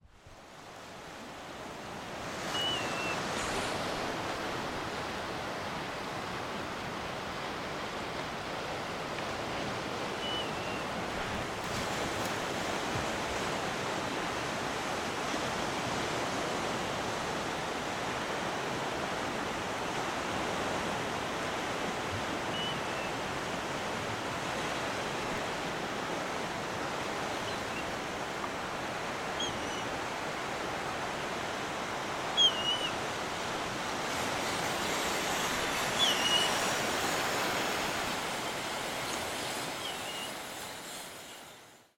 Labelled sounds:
Grey Plover (Pluvialis squatarola)
- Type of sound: call, flight call
- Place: Martinsicuro, TE, Italy
- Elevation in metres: 0
- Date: 2022-09-17 09:30
- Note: Single individual resting in shallow water at the mouth of the river. First three calls given on the ground, the others in flight